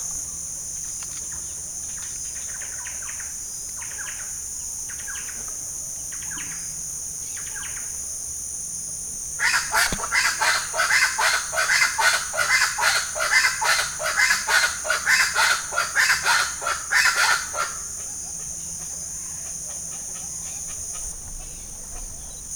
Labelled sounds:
Buff-browed Chachalaca (Ortalis superciliaris)